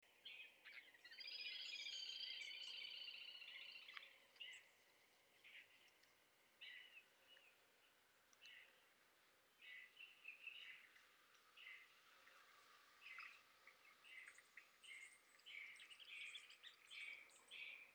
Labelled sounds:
Little Grebe (Tachybaptus ruficollis)
- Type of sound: song
- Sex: male
- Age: adult
- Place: Haiwan Forest Park, Fengxian, Shanghai, China
- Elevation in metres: 0
- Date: 2023-05-21 09:23